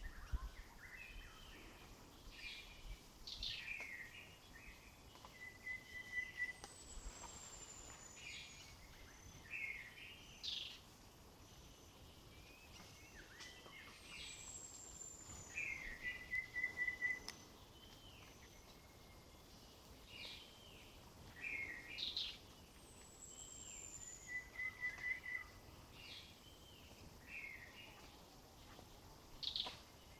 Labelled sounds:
Rufous-fronted Babbler (Cyanoderma rufifrons)
- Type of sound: song